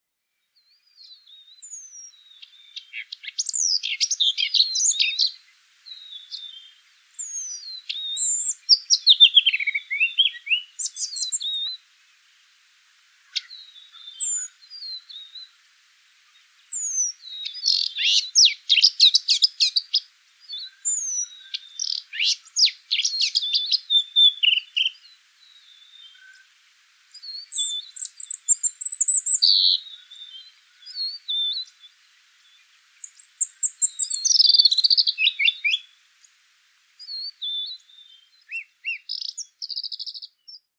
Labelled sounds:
Sabota Lark (Calendulauda sabota)
- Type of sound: song
- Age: adult
- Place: JB Marks Local Municipality, Southern DC, North West, South Africa
- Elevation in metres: 1500
- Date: 2020-01-19 06:00